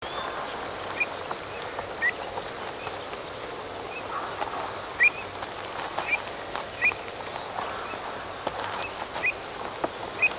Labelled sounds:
Pied Avocet (Recurvirostra avosetta)
- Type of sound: flight call
- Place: Głowaczewo Fish Pounds, Kołobrzeg County, West Pomerania, Poland
- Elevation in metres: 0
- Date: 2014-04-12 12:00